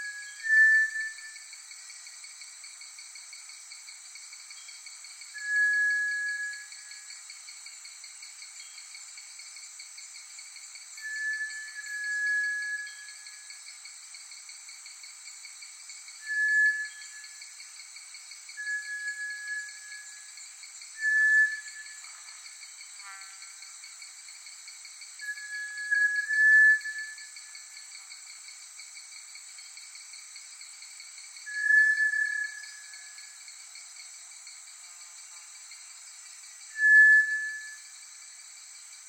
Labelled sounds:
Cinereous Tinamou (Crypturellus cinereus)
- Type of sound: song